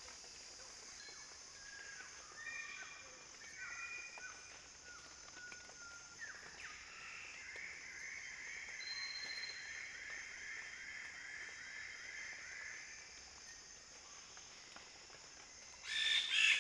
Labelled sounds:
Standardwing (Semioptera wallacii)
- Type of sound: song